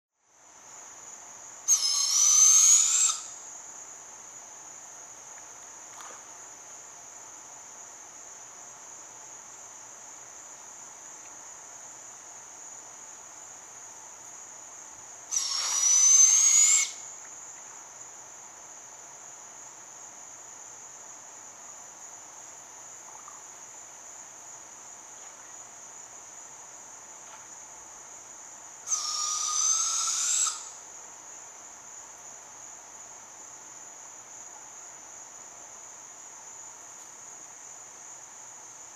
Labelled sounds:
Barred Owl (Strix varia)
- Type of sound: begging call
- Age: juvenile
- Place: Anhinga Trail, Everglades National Park, Miami-Dade County, Florida, United States
- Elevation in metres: 0
- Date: 2014-05-24 20:55
- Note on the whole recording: I saw it in silhouette hanging around the restrooms, it was alone and it would periodically change its perch low in the trees